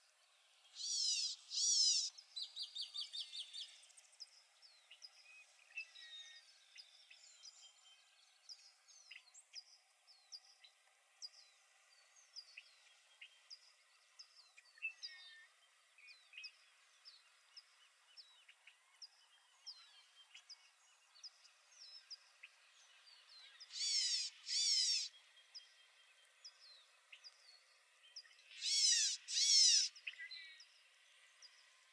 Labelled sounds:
California Gnatcatcher (Polioptila californica)
- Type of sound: call